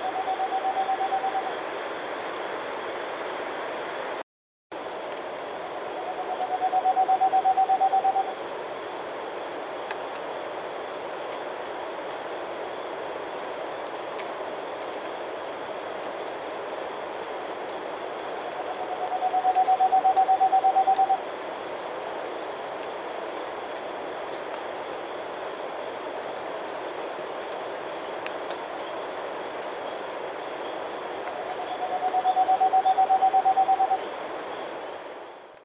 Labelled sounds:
Moustached Antpitta (Grallaria alleni)
- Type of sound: song